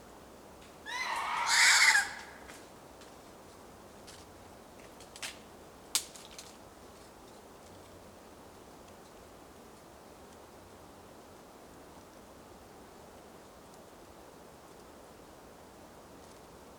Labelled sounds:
Tawny Owl (Strix aluco)